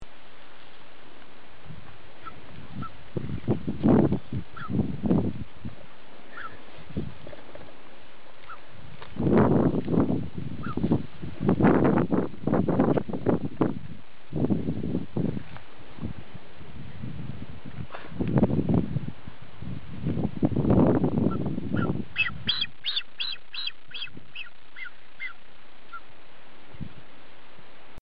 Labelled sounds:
Blue-footed Booby (Sula nebouxii)
- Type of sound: call
- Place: Isla de la Plata, PN Machalilla, Ecuador
- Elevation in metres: 50
- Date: 2006-07-21 12:50